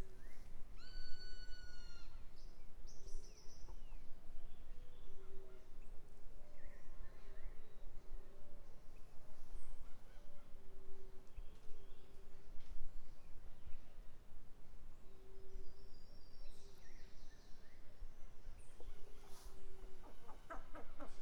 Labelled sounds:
Buff-necked Ibis (Theristicus caudatus)
- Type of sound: couple in copulation
- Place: Caconde, São Paulo, Brazil
- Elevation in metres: 900
- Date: 2020-08-25 06:30
- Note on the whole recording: FCF 02882